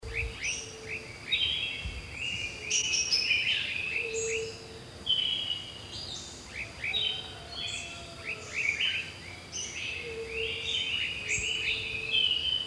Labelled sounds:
Yellow-legged Thrush (Turdus flavipes)
- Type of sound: call
- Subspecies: venezuelensis
- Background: Turdus flavipes (song), Geotrygon linearis (song)
- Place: Magdalena: San Lorenzo ridge, Sierra Nevada de Santa Marta, Colombia
- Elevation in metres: 1775
- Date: 2007-02-11 17:20
- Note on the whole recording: Humid forest. Krabbe (2008) cut 9. Tape reference: B 286-303